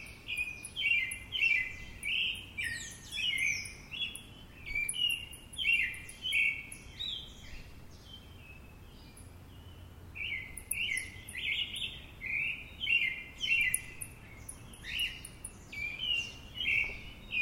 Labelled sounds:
Black-billed Thrush (Turdus ignobilis)
- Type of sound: dawn song